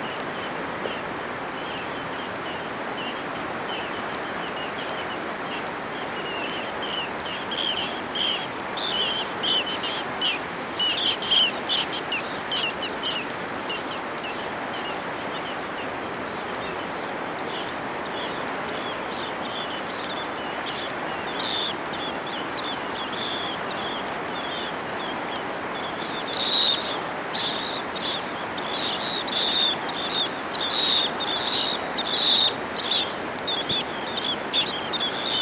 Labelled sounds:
Dunlin (Calidris alpina)